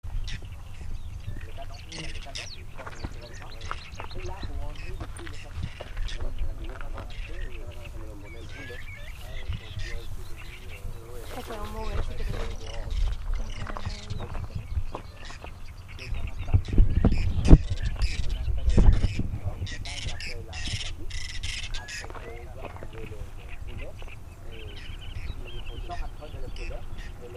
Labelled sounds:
Whiskered Tern (Chlidonias hybrida)
- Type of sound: flight call
- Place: dehesa de abajo, puebla del río, sevilla, andalucía, Spain
- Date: 2014-06-01